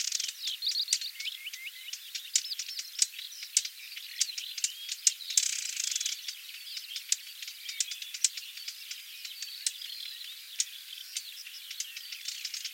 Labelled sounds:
Lesser Whitethroat (Curruca curruca)